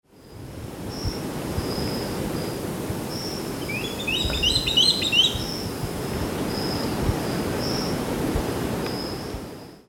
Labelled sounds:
Swallow-tailed Kite (Elanoides forficatus)
- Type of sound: flight call
- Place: Carchi: Chilma, Ecuador
- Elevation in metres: 2190
- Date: 2002-03-09 16:15